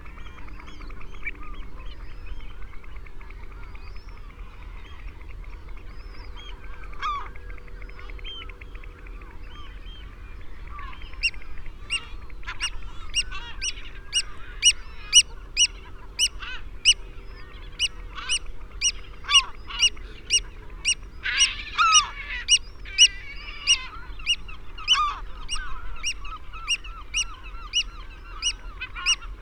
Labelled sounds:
Eurasian Oystercatcher (Haematopus ostralegus)